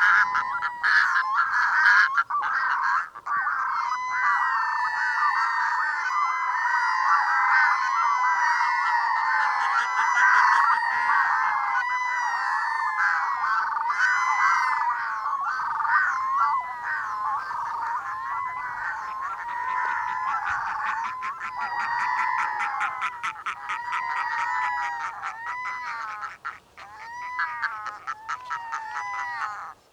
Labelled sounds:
Red-throated Loon (Gavia stellata)